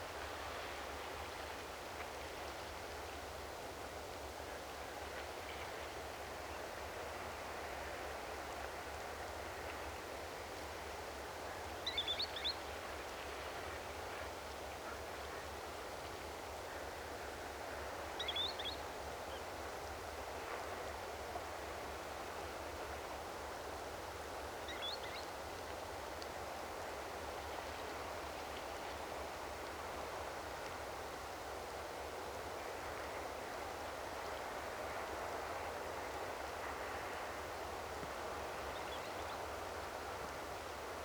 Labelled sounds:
Green Sandpiper (Tringa ochropus)
- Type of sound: nocturnal flight call